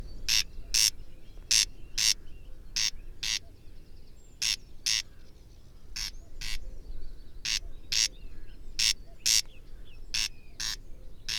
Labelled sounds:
Corn Crake (Crex crex)
- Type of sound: song
- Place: Argyll and Bute, Scotland, United Kingdom
- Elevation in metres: 10
- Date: 2018-05-25 04:20